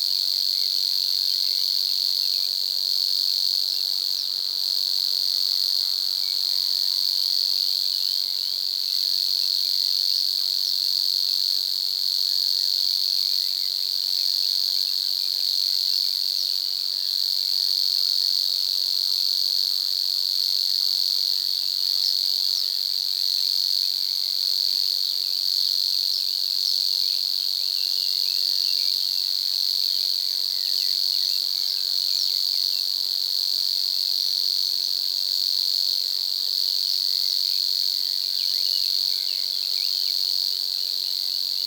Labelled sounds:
Savi's Warbler (Locustella luscinioides)